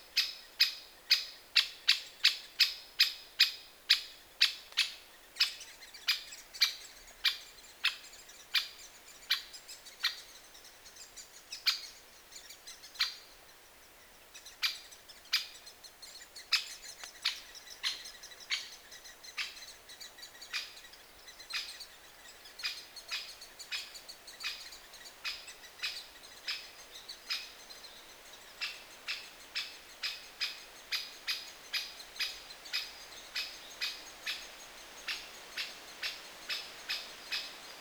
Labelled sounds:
Great Spotted Woodpecker (Dendrocopos major)